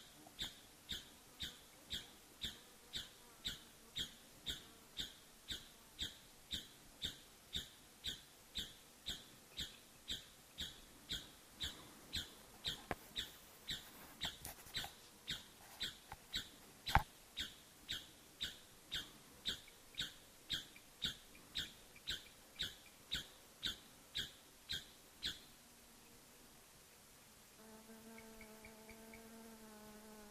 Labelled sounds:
Neblina Tapaculo (Scytalopus altirostris)
- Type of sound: song